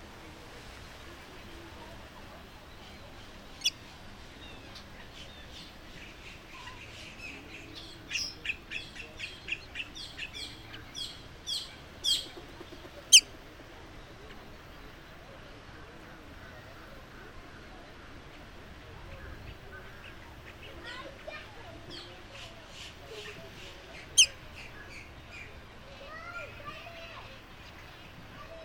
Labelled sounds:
Black-bellied Whistling Duck (Dendrocygna autumnalis)
- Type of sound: call